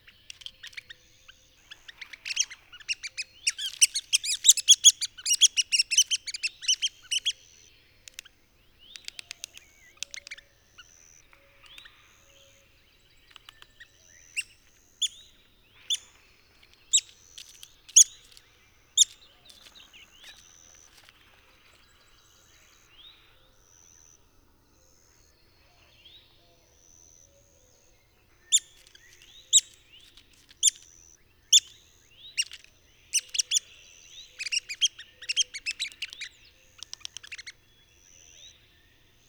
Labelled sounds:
Red-cockaded Woodpecker (Leuconotopicus borealis)
- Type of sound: call